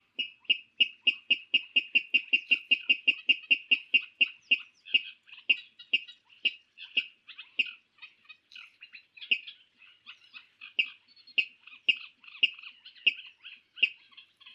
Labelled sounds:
Water Rail (Rallus aquaticus)
- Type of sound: call
- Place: Hjälstaviken, Enköping, Sweden
- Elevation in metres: 0
- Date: 2021-06-14 01:20